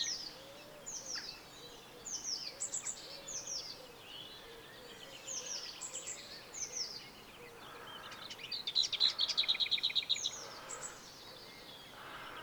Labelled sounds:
Lesser Whitethroat (Curruca curruca)
- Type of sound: song